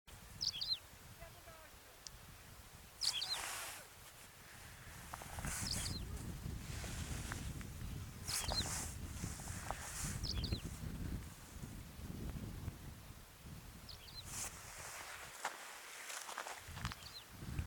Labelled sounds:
Tawny Pipit (Anthus campestris)
- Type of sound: song
- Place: Kyzylkol Lake, Kazakhstan
- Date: 2009-05-05 11:00